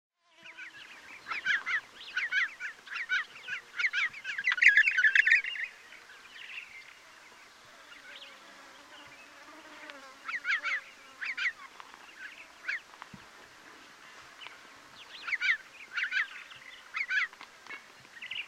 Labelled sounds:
Pale-winged Starling (Onychognathus nabouroup)